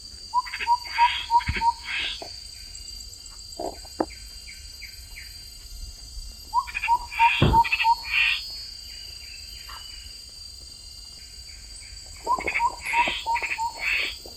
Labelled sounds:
Fluffy-backed Tit-Babbler (Macronus ptilosus)
- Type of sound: song
- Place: Panti Bird Sanctuary, Johor, Malaysia
- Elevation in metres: 10
- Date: 2022-06-19 10:12
- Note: One pair calling